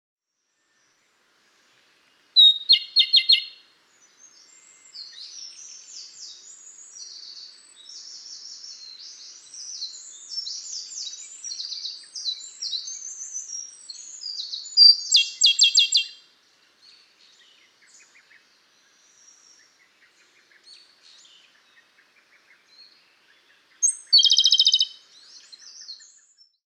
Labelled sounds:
Japanese Robin (Larvivora akahige)
- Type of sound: song
- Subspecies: tanensis
- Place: Tairo-Ike, Miyakejima, Japan
- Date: 2015-05-21 9:00